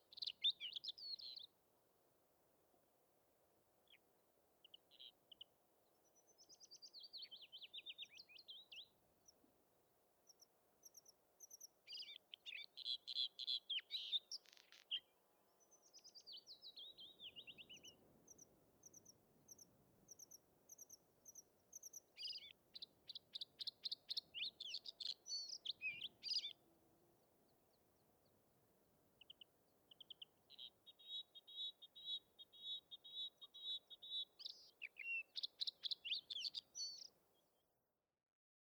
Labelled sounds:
Bluethroat (Luscinia svecica)
- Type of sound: song